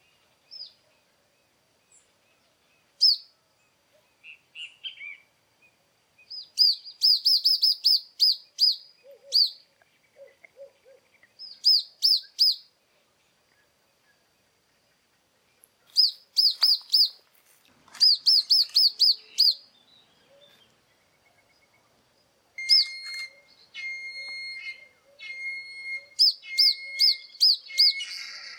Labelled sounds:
Grey Elaenia (Myiopagis caniceps)
- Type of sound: call
- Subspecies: caniceps
- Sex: male
- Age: adult
- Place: Reserva do Setor Sítio de Recreio Caraíbas-Goiânia, Goiás, Brazil
- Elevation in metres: 750
- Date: 2022-05-08 6:56
- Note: Em resposta ao playback